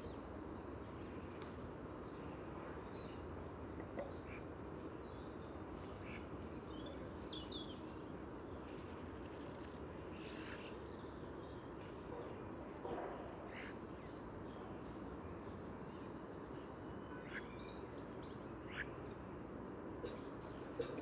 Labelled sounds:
Rose-ringed Parakeet (Psittacula krameri)
- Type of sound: song